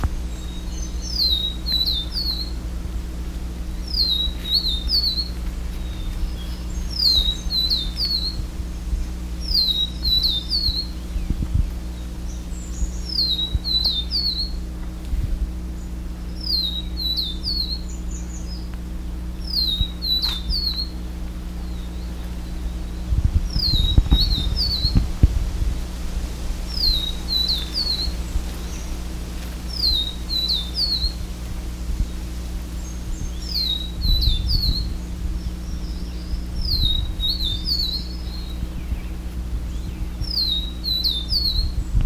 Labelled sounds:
Taiwan Vivid Niltava (Niltava vivida)
- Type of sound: song
- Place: 太平山山毛櫸步道, Taiwan
- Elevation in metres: 1900
- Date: 2023-05-28 07:06